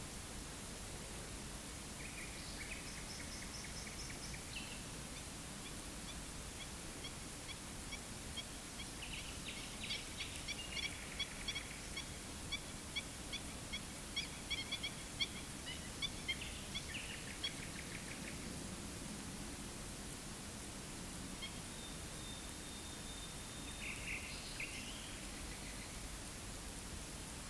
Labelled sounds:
Black-winged Stilt (Himantopus himantopus)
- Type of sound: flight call, nocturnal flight call
- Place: Poirino, Città Metropolitana di Torino, Piemonte, Italy
- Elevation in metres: 260
- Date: 2020-05-01 03:31